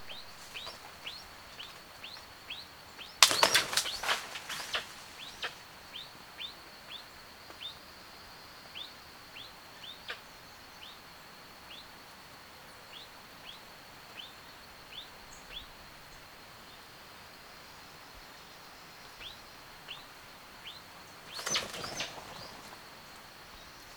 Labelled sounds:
Sickle-winged Guan (Chamaepetes goudotii)
- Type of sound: alarm call
- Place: Antioquia, Municipio de Yarumal, Vereda Corcovado, carretera entre el Alto de Ventanas y el Cedro, Finca Villa Nueva., Colombia
- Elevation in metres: 2100
- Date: 2013-04-26 10:00
- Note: Ref: OHMYA 621